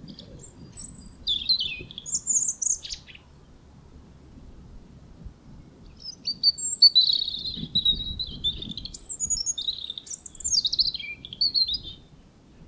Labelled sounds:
European Robin (Erithacus rubecula)
- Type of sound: song